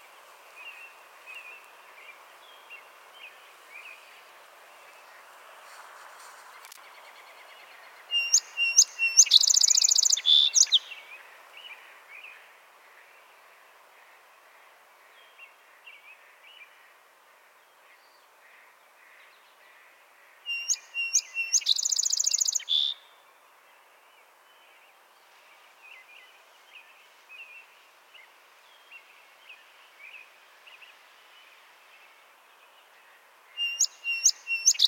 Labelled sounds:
Song Sparrow (Melospiza melodia)
- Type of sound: song